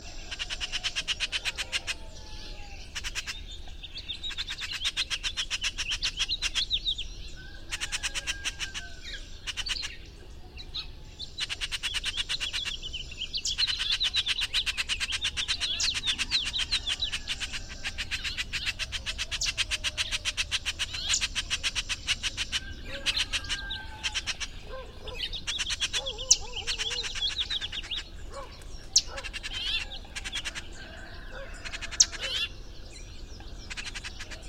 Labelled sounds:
Black-backed Oriole (Icterus abeillei)
- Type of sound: call
- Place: Isla de las aves, Atlacomulco, Estado de México, Mexico
- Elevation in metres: 2700
- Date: 2017-06-23 07:00